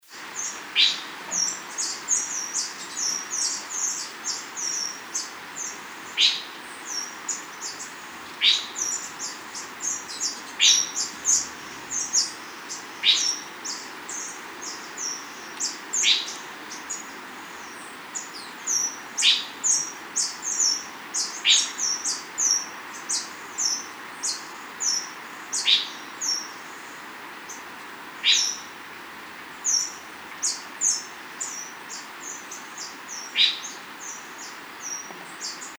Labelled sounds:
Pale-browed Treehunter (Cichlocolaptes leucophrus)
- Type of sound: call
- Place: Serra dos Orgaos National Park. Teresopolis, Brazil
- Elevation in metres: 1400
- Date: 1999-06-29 07:47